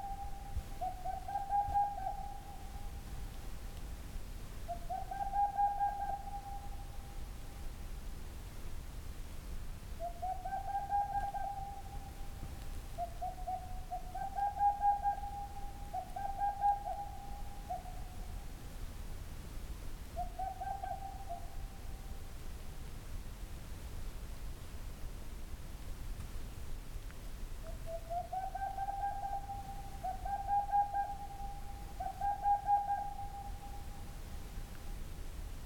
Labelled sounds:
Boreal Owl (Aegolius funereus)
- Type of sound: song